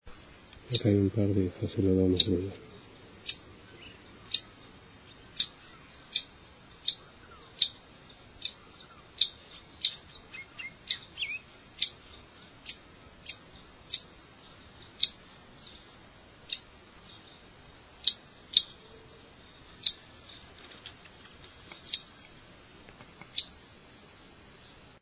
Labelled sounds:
Greater Thornbird (Phacellodomus ruber)
- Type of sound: call
- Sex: female, male
- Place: Estancia S. Juan Poriahu, Corrientes -27.42, -57.11, Argentina
- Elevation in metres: 70
- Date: 1998-06-14 12:00
- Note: Calls of a pair building a nest. Edge of a small isolated woodland near a large laguna